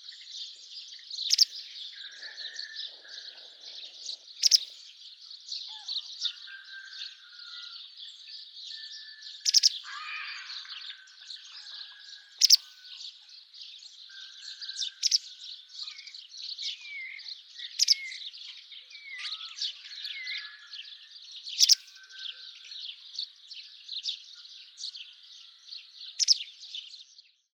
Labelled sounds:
White Wagtail (Motacilla alba)
- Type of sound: call